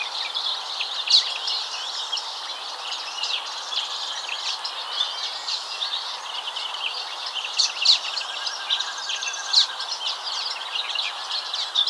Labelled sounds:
Common Waxbill (Estrilda astrild)